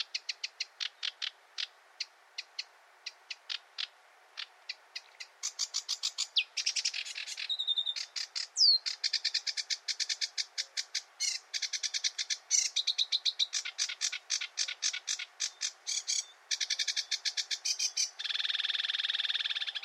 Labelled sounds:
Sedge Warbler (Acrocephalus schoenobaenus)
- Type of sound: song